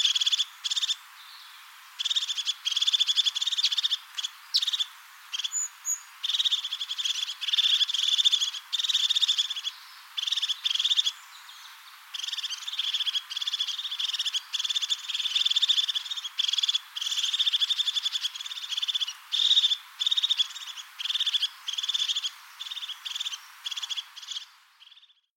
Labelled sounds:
European Crested Tit (Lophophanes cristatus)
- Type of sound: call